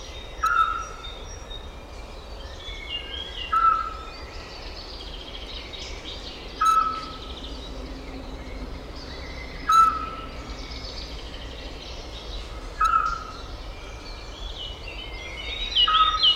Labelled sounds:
Eurasian Scops Owl (Otus scops)
- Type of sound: song